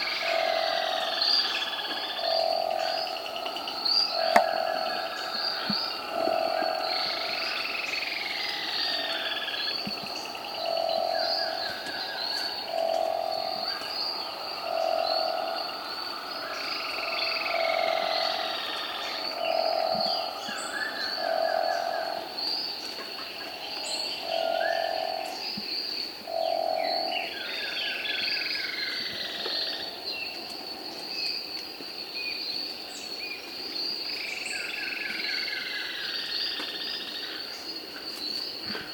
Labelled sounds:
Rufous-breasted Leaftosser (Sclerurus scansor)
- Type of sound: song